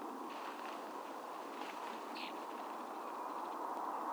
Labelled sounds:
Snow Bunting (Plectrophenax nivalis)
- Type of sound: flight call
- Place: Tréflez, Finistere, Brittany, France
- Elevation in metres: 0
- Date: 2024-02-03 15:00